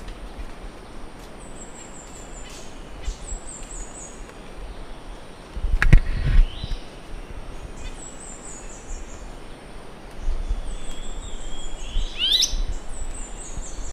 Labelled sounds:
Olive Bulbul (Iole viridescens)
- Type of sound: call